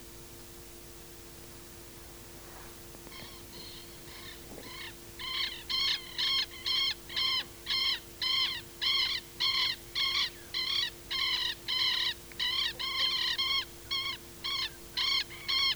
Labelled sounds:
Southern Lapwing (Vanellus chilensis)
- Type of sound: flight call